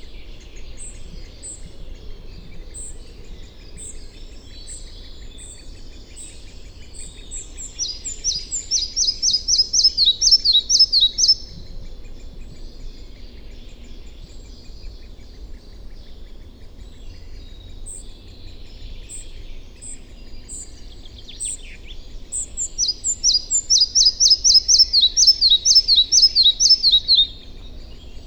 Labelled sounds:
Red-breasted Flycatcher (Ficedula parva)
- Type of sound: song